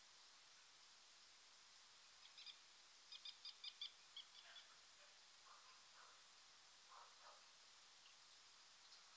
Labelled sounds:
Common Moorhen (Gallinula chloropus)
- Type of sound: nocturnal flight call
- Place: Garraf (near Vilanova i la Geltrú), Barcelona, Catalunya, Spain
- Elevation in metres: 20
- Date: 2020-04-02 05:00